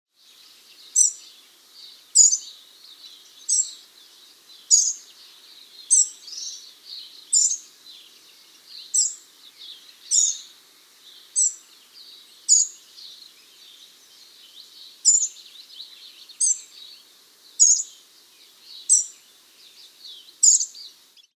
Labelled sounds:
African Dusky Flycatcher (Muscicapa adusta)
- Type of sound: song
- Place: Kirstenbosch Botanical Garden, Cape Town, Western Cape, South Africa
- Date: 2017-10-02 07:00